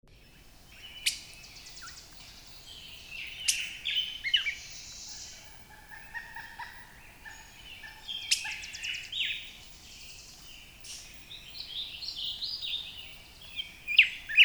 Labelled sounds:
Black-headed Grosbeak (Pheucticus melanocephalus)
- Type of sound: call, song
- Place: Cougar Mountain, King Co., WA, United States
- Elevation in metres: 434
- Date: 2009-06-07 8:31